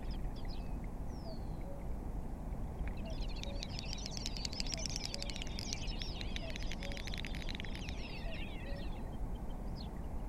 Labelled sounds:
Great Snipe (Gallinago media)